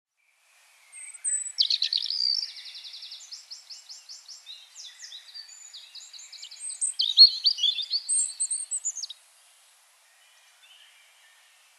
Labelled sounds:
European Robin (Erithacus rubecula)
- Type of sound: song
- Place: Madonas novads, Vidzeme, Latvia
- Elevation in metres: 100
- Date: 2017-04-17 20:38
- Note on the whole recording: Recorded from webcam Lesser spotted eagle (Mazais erglis) 2, Madonas novads, Vidzeme, Latvia